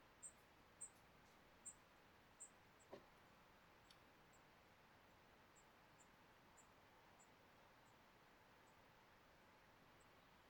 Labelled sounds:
Spotted Flycatcher (Muscicapa striata)